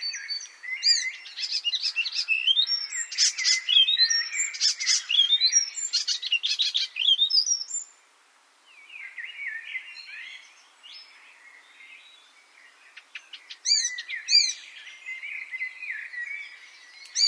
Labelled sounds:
Icterine Warbler (Hippolais icterina)
- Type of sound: song